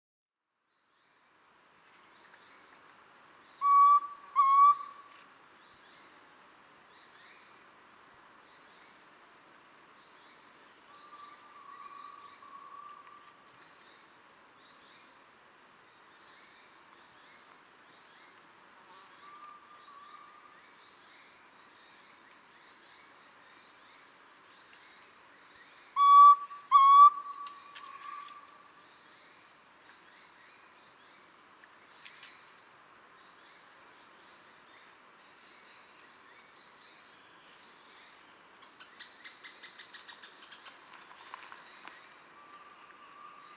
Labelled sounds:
White-throated Antpitta (Grallaria albigula)
- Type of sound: song
- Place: Calilegua NP, Jujuy, Argentina
- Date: 2013-10-19 17:00